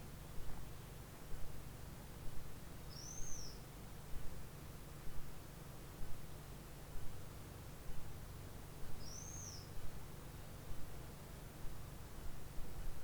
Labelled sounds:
Slaty-backed Chat-Tyrant (Ochthoeca cinnamomeiventris)
- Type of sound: call, song
- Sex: male
- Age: adult
- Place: Reserva Guaquira, Vereda Pueblo Nuevo, Ubaque, Cundinamarca, Colombia
- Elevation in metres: 2800
- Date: 2020-01-06 07:30
- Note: Same male as XC558164, maybe of the same part of the repertoire